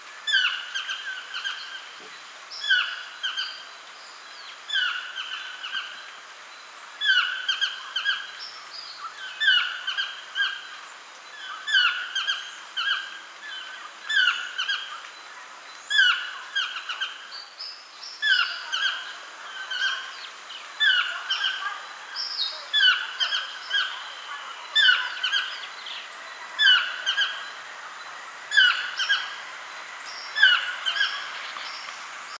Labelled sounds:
Yellow-throated Toucan (Ramphastos ambiguus)
- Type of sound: call